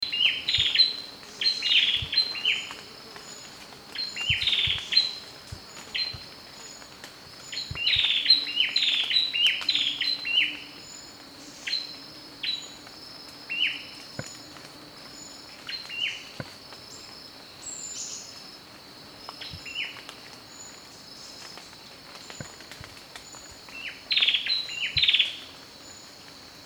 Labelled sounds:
Olive-backed Tailorbird (Orthotomus sepium)
- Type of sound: song
- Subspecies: sepium
- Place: Gunung Rinjani, above Senaru, Lombok, West Nusa Tenggara, Indonesia
- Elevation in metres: 700
- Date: 2012-11-13 13:51
- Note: Different bird to XC166517, XC166518